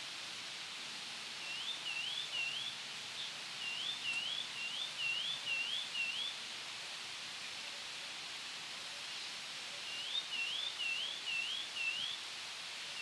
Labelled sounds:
Masked Gnatcatcher (Polioptila dumicola)
- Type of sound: song